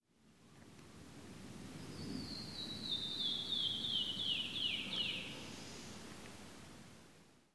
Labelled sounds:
Canyon Wren (Catherpes mexicanus)
- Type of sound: song
- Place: United States Zion National Park, Washington, Utah, United States
- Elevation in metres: 1500
- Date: 2013-05-11 19:30